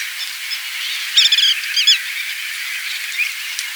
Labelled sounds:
Collared Pratincole (Glareola pratincola)
- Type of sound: flight call
- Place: Lansargues, Hérault, Occitanie, France
- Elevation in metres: 0
- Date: 2017-05-26 09:00